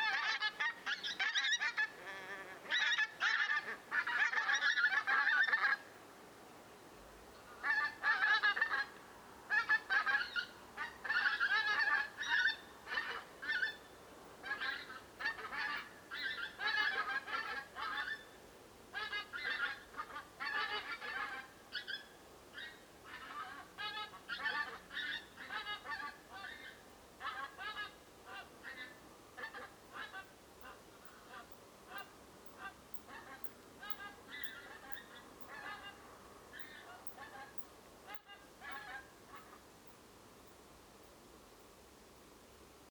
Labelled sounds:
Pink-footed Goose (Anser brachyrhynchus)